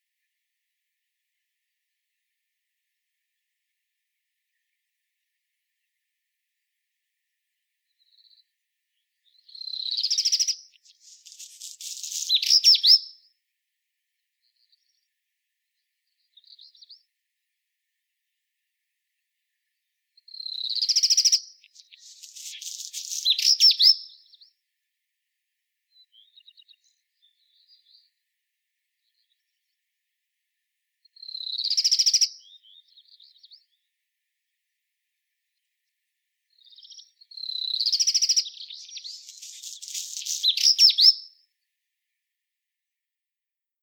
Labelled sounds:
Black Redstart (Phoenicurus ochruros)
- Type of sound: song